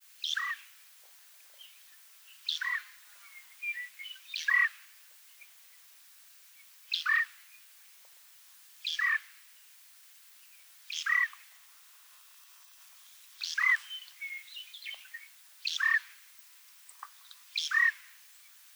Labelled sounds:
Northern Shrike (Lanius borealis)
- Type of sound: call
- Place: Malheur NWR headquarters, Harney Co., OR, United States
- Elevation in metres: 1300
- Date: 2016-05-14 10:30
- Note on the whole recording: Bird sitting on a telephone wire in open sage habitat. Recording was cleaned and amplified